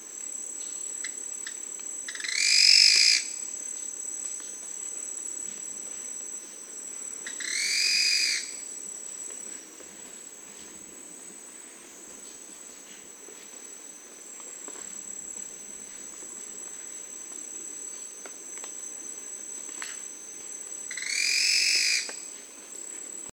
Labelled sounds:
Helmeted Pygmy Tyrant (Lophotriccus galeatus)